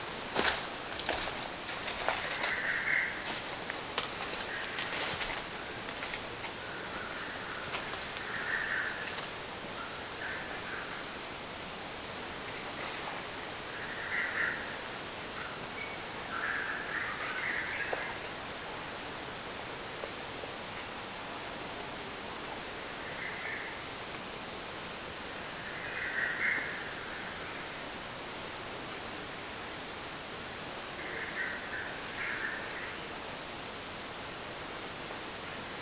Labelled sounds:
Little Greenbul (Eurillas virens)
- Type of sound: call
- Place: Suni camp, Chita Forest, southern Udzungwa Scarp, Tanzania
- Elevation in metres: 1502
- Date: 2019-07-13 17:57